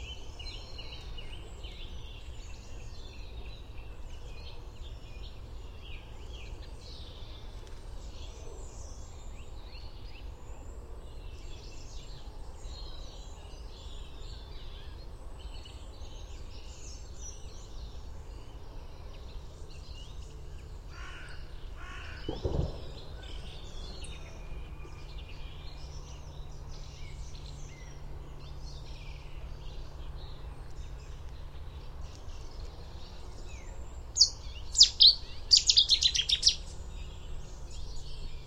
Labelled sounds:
Cetti's Warbler (Cettia cetti)